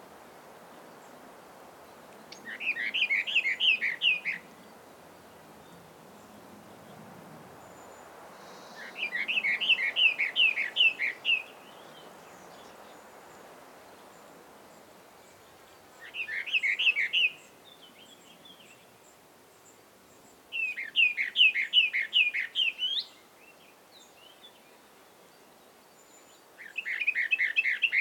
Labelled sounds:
Western Orphean Warbler (Curruca hortensis)
- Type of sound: song